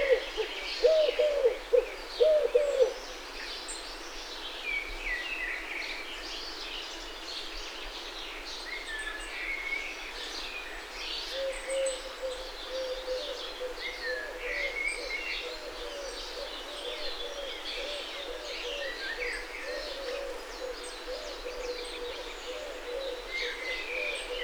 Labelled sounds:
Eurasian Collared Dove (Streptopelia decaocto)
- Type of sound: song